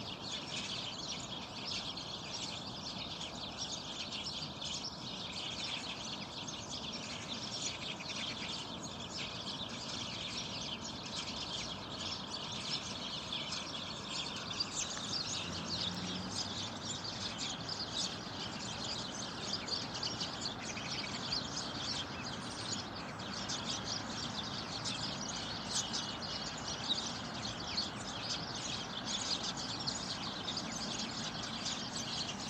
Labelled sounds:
House Sparrow (Passer domesticus)
- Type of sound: song